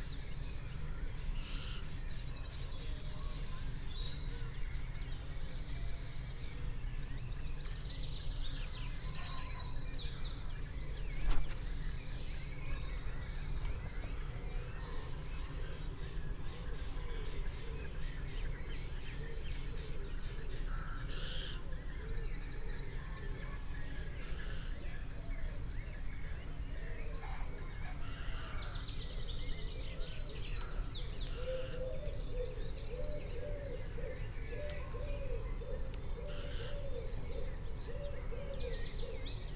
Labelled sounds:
Little Owl (Athene noctua)
- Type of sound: call